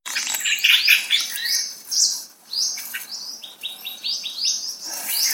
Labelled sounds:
White-bellied Drongo (Dicrurus caerulescens)
- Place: Matha, Purulia, West Bengal, India
- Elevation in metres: 260
- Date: 2019-11-16 09:30